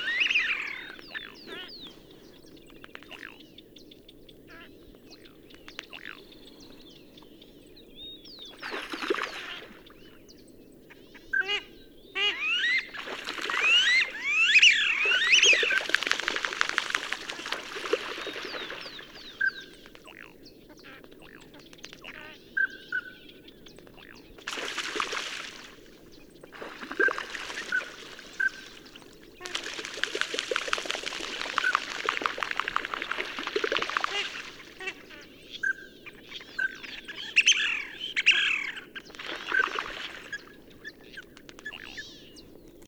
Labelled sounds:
Chiloe Wigeon (Mareca sibilatrix)
- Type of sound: call